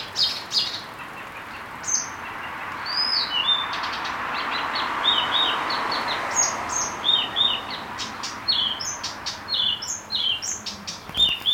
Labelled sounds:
Blyth's Reed Warbler (Acrocephalus dumetorum)
- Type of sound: song